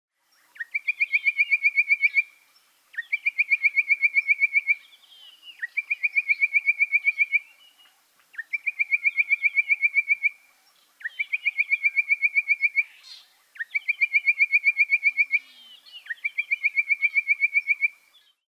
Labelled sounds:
Orange-breasted Bushshrike (Chlorophoneus sulfureopectus)